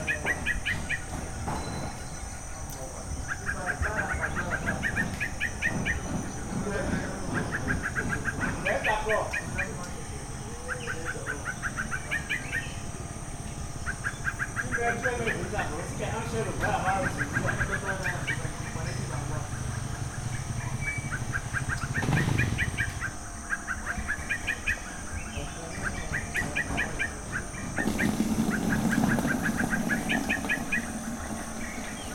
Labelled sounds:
Little Greenbul (Eurillas virens)
- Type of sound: call